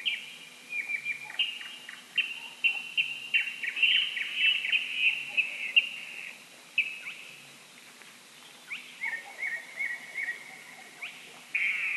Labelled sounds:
Water Rail (Rallus aquaticus)
- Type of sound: song